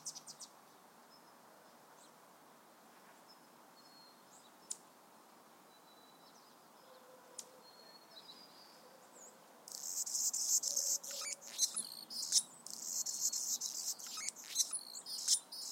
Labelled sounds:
Anna's Hummingbird (Calypte anna)